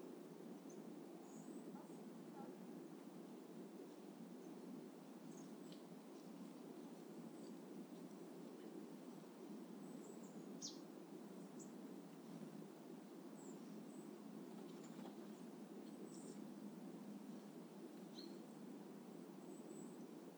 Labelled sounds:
Marsh Tit (Poecile palustris)